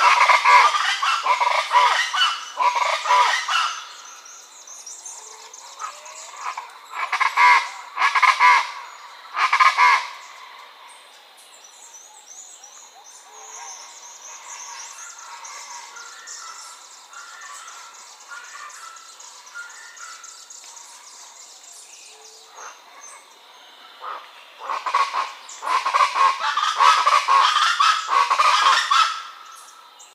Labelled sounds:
Rufous-vented Chachalaca (Ortalis ruficauda)
- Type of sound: song